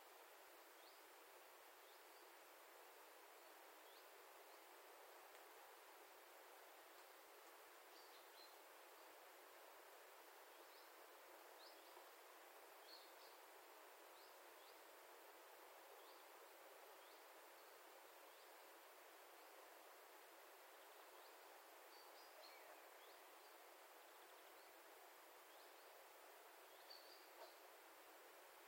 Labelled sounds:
Common Chiffchaff (Phylloscopus collybita)
- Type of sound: call